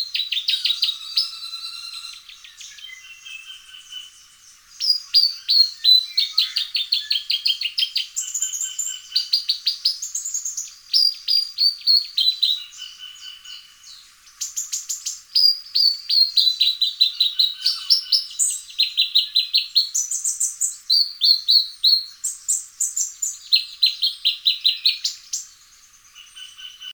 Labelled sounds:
North Island Robin (Petroica longipes)
- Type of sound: song